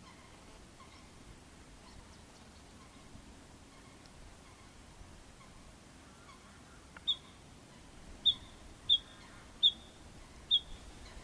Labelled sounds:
Bluethroat (Luscinia svecica)
- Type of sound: song